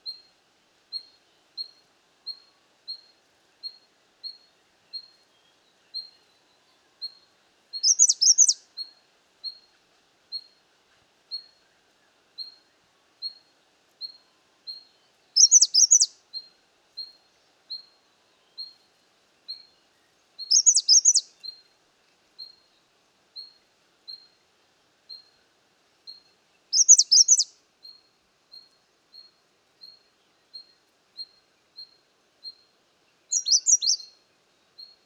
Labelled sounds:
Grey-hooded Warbler (Phylloscopus xanthoschistos)
- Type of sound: call